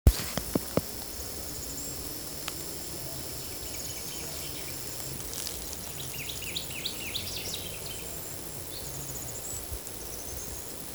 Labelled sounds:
Common Chaffinch (Fringilla coelebs)
- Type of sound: song
- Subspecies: bakeri
- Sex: male
- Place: Gran Canaria (near Tejeda), Las Palmas, Canarias, Spain
- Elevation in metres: 1600
- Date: 2019-05-25 11:30
- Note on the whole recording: Recording not modified. Bird was singing in a pine tree. 2 more Chaffinches singing in the background